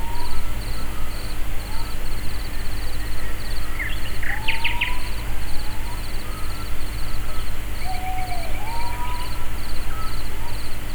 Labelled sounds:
Eurasian Scops Owl (Otus scops)